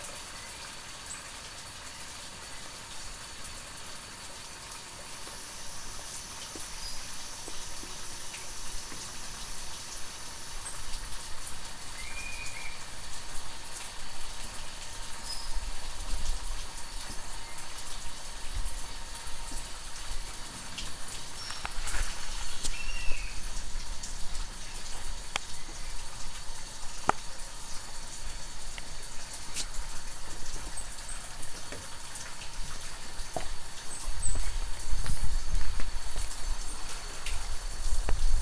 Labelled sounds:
Visayan Rhabdornis (Rhabdornis rabori)
- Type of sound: masl approx call